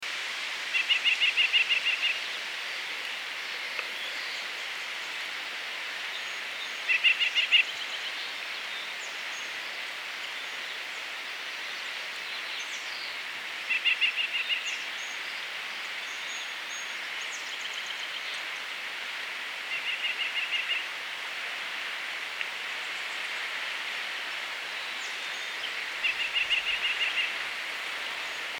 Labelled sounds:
White-breasted Nuthatch (Sitta carolinensis)
- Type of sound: song
- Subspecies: carolinensis
- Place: Yampa River Botanic Park, Routt Co, Colorado, United States
- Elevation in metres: 2100
- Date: 2015-04-25 10:25